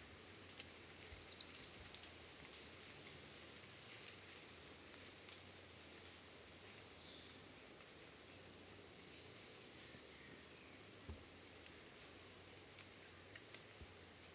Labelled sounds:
Red-headed Manakin (Ceratopipra rubrocapilla)